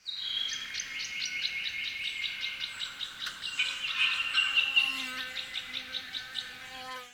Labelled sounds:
Brown-headed Honeyeater (Melithreptus brevirostris)
- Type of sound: call
- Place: Newnes Plateau, New South Wales, Australia
- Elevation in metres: 1100
- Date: 2013-09-01 08:30